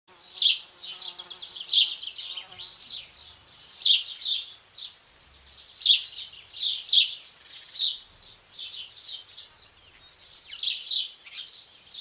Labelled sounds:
House Sparrow (Passer domesticus)
- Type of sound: alarm call, begging call, call, flight call
- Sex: female, male
- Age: juvenile
- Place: cerca del pantano de la minilla, sevilla, andalucía, Spain
- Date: 2016-06-02
- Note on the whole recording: Parte 6 de 31. Una jornada en una colonia de cría de gorrión común ubicada en el puente que cruza un pequeño arroyo en el campo cerca de una explotación de ganado vacuno. Junto a los gorriones se oyen en segundo plano las especies forestales que comparten este hábitat y también el macho residente de ruiseñor común que vive en la orilla del este arroyo. De vez en cuándo algún depredador hace que todas las aves de la zona prorrumpan en llamadas de alarma. Algún mugido esporádico denota la cercanía de las vacas de esta explotación